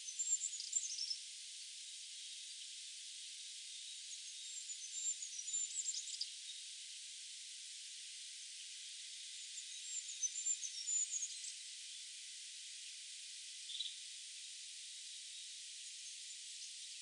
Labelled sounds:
Goldcrest (Regulus regulus)
- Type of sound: song